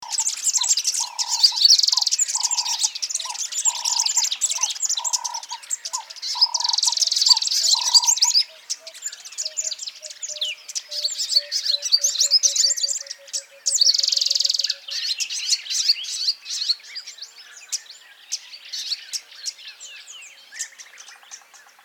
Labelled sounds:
White-bellied Sunbird (Cinnyris talatala)
- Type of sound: song
- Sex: female, male
- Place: Mkhuze Game Reserve, Kwazulu-Natal, South Africa
- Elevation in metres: 120
- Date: 2019-11-06 06:35